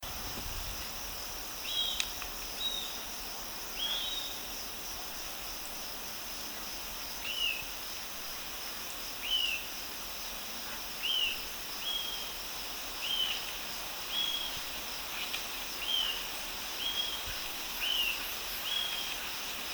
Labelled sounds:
Grey-crowned Flatbill (Tolmomyias poliocephalus)
- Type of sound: call
- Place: União Biological Reserve, Casimiro de Abreu / Rio das Ostras, Rio de Janeiro, Brazil
- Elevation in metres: 50
- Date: 2014-07-04 12:10
- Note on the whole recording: It's a variation or a young bird calling?